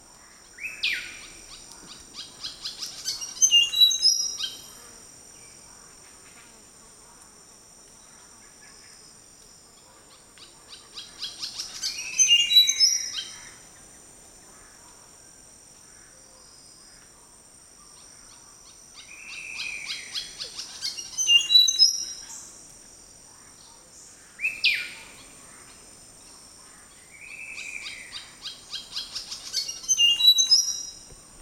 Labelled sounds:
Black Thicket Fantail (Rhipidura maculipectus)
- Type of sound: call
- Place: Klasow Valley, Sorong, Papua Barat, Indonesia
- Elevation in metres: 100
- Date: 2017-11-02 10:00